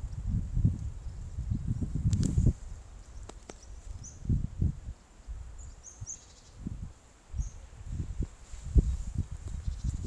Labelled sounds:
Water Pipit (Anthus spinoletta)
- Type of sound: flight call